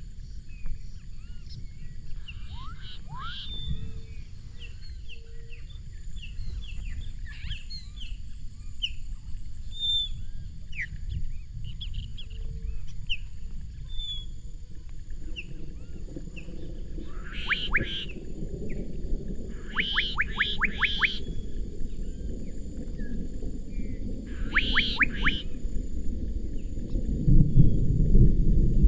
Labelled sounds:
Black-capped Donacobius (Donacobius atricapilla)